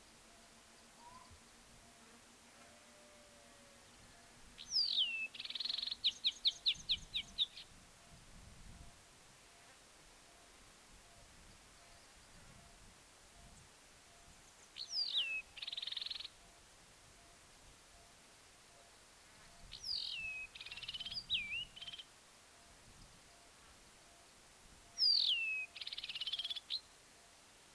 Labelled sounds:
Littoral Rock Thrush (Monticola imerina)
- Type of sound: song